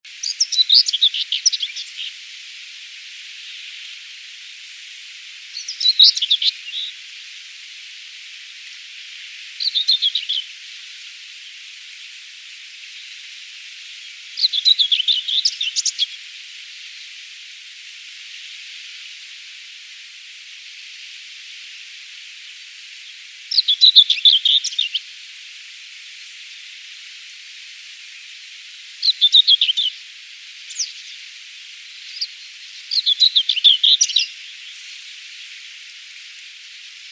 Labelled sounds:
Common Whitethroat (Curruca communis)
- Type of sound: song
- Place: Gedser, Fyrvej-halfway-to-the-point, Denmark
- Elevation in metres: 2
- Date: 2009-05-26 13:49
- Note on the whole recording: High pass filer used